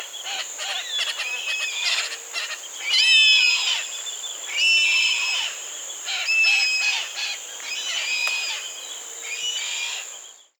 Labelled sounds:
Yellow-headed Caracara (Milvago chimachima)
- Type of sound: call
- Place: Piojo, Atlántico, Colombia
- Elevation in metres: 440
- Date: 2018-11-25 08:00